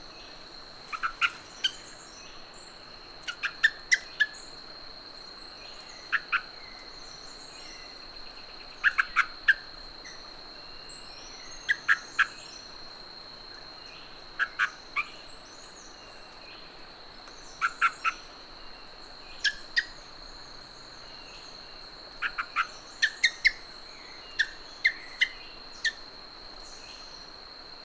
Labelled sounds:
Chestnut-bellied Thrush (Turdus fulviventris)
- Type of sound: call